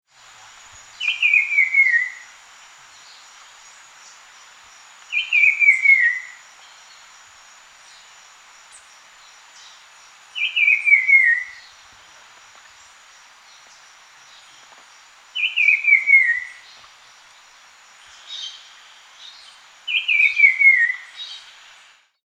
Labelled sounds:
Slate-colored Grosbeak (Saltator grossus)
- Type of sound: song
- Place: Río Claro, Doradal, Antioquia, Colombia
- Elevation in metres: 1500
- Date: 2011-02-04 09:30